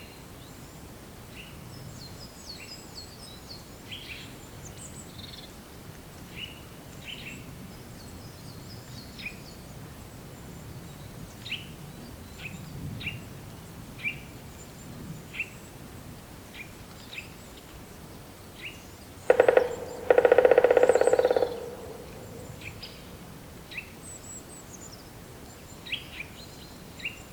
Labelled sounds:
Black Woodpecker (Dryocopus martius)